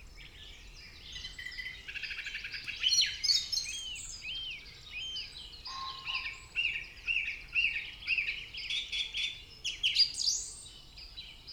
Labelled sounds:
Song Thrush (Turdus philomelos)
- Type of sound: song